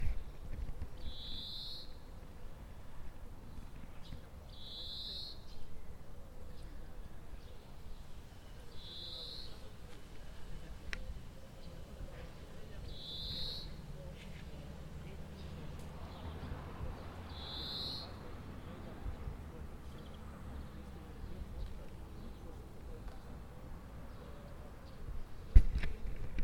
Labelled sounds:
European Greenfinch (Chloris chloris)
- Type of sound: song
- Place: Tarragonès (near Cambrils), Tarragona, Catalunya, Spain
- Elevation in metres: 30
- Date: 2020-05-12 09:00